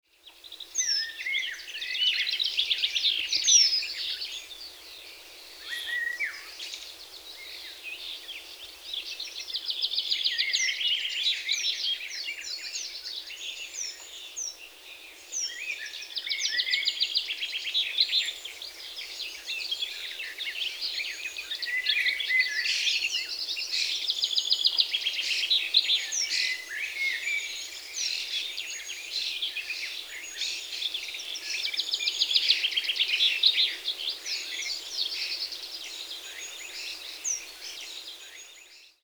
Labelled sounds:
Eurasian Penduline Tit (Remiz pendulinus)
- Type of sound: call
- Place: Hornborgasjön, Västra Götaland, Sweden
- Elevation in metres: 120
- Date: 1968-06-18 00:00